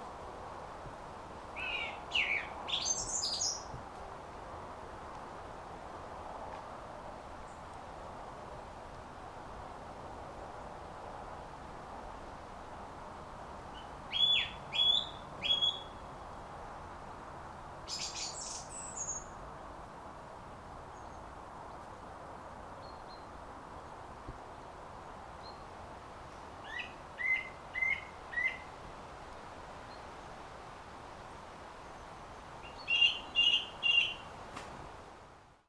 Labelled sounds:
Song Thrush (Turdus philomelos)
- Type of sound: song